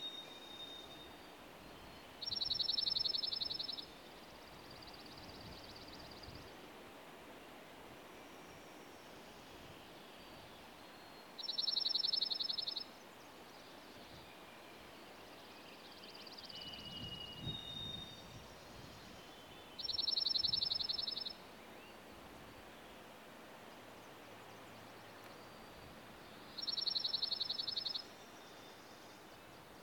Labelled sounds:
Dark-eyed Junco (Junco hyemalis)
- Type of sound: song